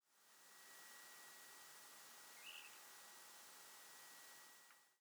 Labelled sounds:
Water Rail (Rallus aquaticus)
- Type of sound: nocturnal flight call
- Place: Sukaity, Karmana tumani, Navoiy viloyati, Uzbekistan
- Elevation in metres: 320
- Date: 2021-02-23 22:31
- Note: Recorded with Olympus LS-P4 and Primo EM-172 microphones Filters used : High-pass filter 2000 Hz -12dB, Fade in, Fade out, Amplify +12dB